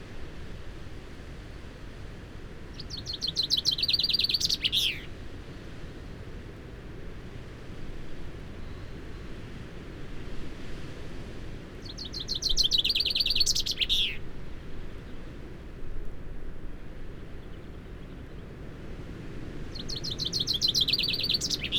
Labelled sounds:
Common Chaffinch (Fringilla coelebs)
- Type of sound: call, song
- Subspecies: coelebs
- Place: Ryedale District, (near Helperthorpe), North Yorkshire, England, United Kingdom
- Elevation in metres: 80
- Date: 2020-03-08 05:50